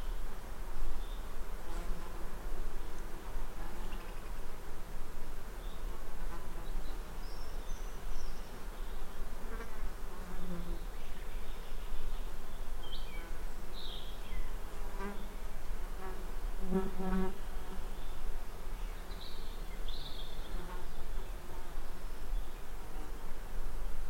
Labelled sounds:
Hazel Grouse (Tetrastes bonasia)